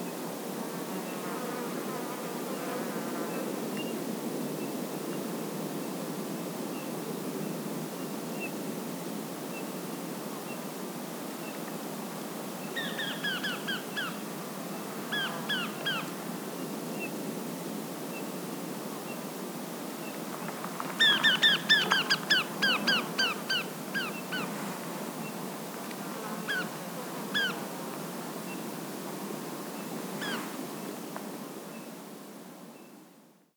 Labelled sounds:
Rufous-crowned Sparrow (Aimophila ruficeps)
- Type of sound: call